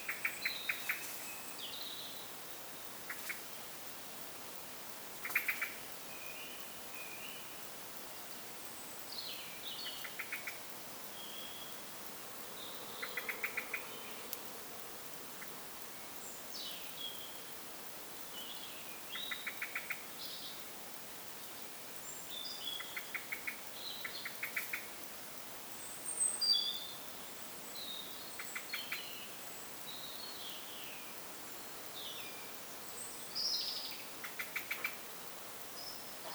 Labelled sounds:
Common Blackbird (Turdus merula)
- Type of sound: alarm call